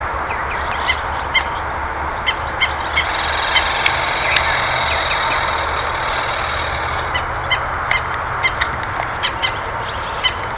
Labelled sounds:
Least Grebe (Tachybaptus dominicus)
- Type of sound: song
- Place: Jiménez, Lara, Venezuela
- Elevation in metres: 700
- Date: 2011-03-17 07:30